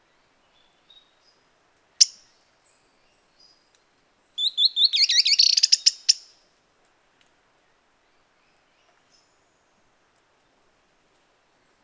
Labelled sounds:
Grey-throated Leaftosser (Sclerurus albigularis)
- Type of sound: call